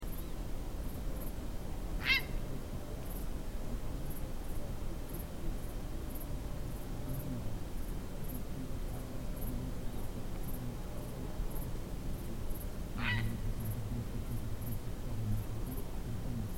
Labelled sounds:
Grey Heron (Ardea cinerea)
- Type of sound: flight call
- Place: Gmina Medyka (near Torki), przemyski, Podkarpackie Voivodeship, Poland
- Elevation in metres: 190
- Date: 2012-09-05 05:00